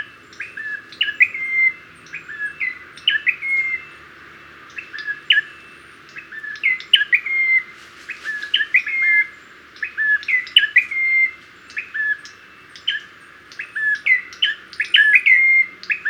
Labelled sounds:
Rufous-tailed Tailorbird (Orthotomus sericeus)
- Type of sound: song